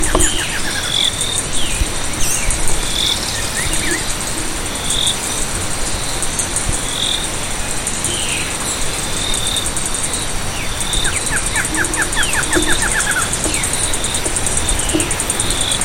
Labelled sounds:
Bar-crested Antshrike (Thamnophilus multistriatus)
- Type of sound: song
- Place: Guaduas, Cundinamarca, Colombia
- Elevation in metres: 1000
- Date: 2017-02-11 14:30
- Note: One individual heard on forest edge in a small patch of secundary vegetation. The cut was amplified. Recording distance was probably 10 meters